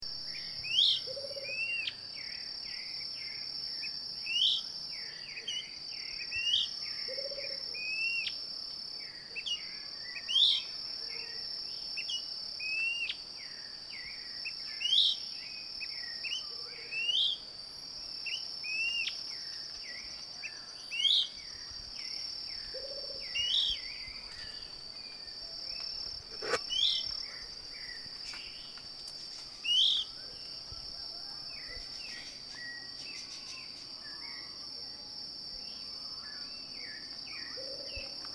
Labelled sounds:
Fuscous Flycatcher (Cnemotriccus fuscatus)
- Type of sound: dawn song
- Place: Foz do Iguaçu, Foz do Iguaçu, Paraná, Brazil
- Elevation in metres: 180
- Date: 2020-10-05 05:30